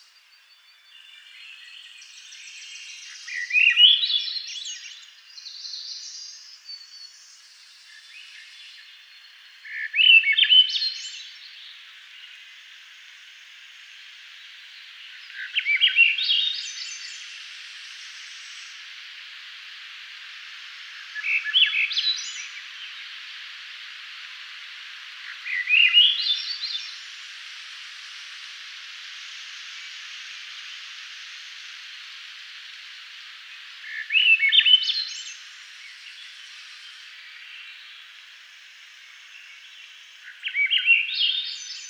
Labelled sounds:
Swainson's Thrush (Catharus ustulatus)
- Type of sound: song